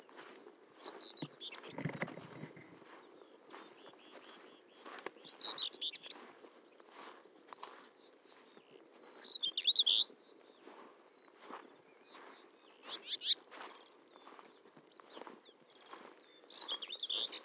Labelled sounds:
Common Whitethroat (Curruca communis)
- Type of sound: imitation, song, mimicry/imitation
- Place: Tacumshane, Wexford, County Wexford, Ireland
- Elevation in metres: 0
- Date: 2022-05-07 17:00